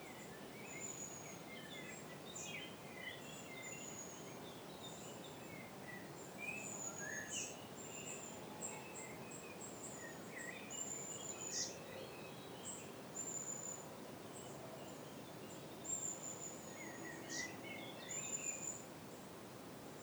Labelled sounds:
Spotted Flycatcher (Muscicapa striata)